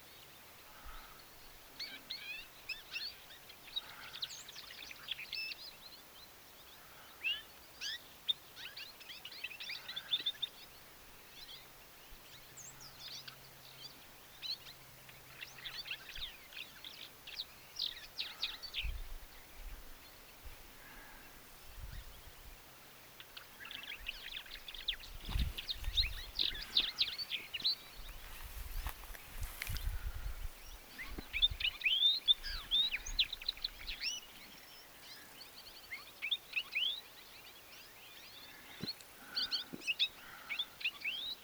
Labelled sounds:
Black-headed Canary (Serinus alario)
- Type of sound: song